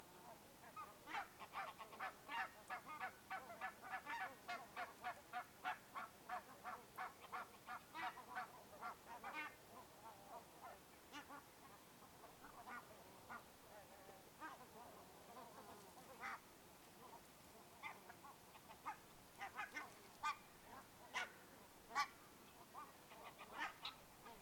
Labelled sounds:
Barnacle Goose (Branta leucopsis)
- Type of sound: call
- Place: Hensies, Hainaut, Wallonie, Belgium
- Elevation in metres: 20
- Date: 2021-02-14 09:00
- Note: 270 branta leucopsis roosting on frozen lake (-8°). EM183 + Mixpre3, +6dB